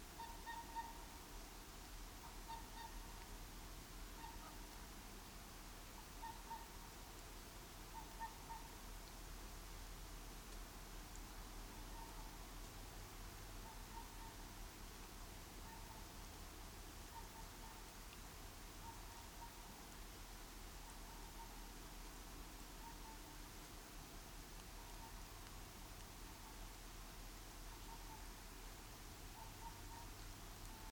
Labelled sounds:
Whooper Swan (Cygnus cygnus)
- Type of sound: flight call